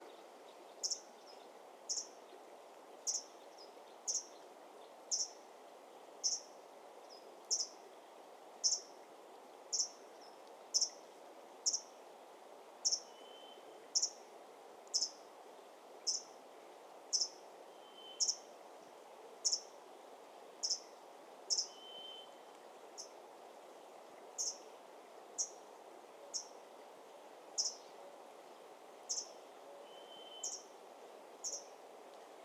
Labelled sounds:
Arctic Warbler (Phylloscopus borealis)
- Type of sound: call
- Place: Gorod Karpinsk, Sverdlovskaya oblast', Russian Federation
- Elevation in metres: 700
- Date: 2018-06-12 12:00